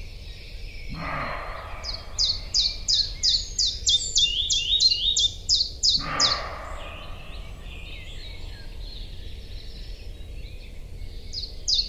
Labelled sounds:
Common Chiffchaff (Phylloscopus collybita)
- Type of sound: song